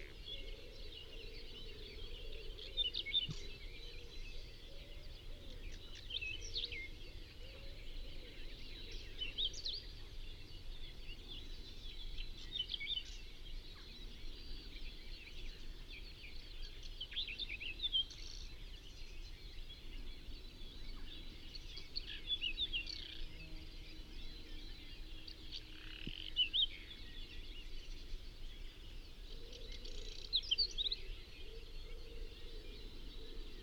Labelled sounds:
Whinchat (Saxicola rubetra)
- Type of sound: song